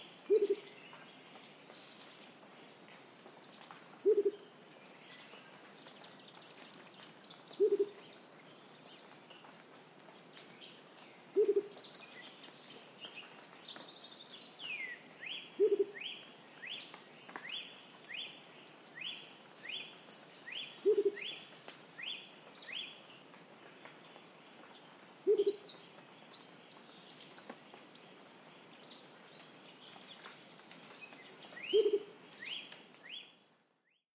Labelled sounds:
Rufous Motmot (Baryphthengus martii)
- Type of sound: song
- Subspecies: semirufus
- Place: Mindo, Pichincha, Ecuador
- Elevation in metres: 1200
- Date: 2015-02-04 07:00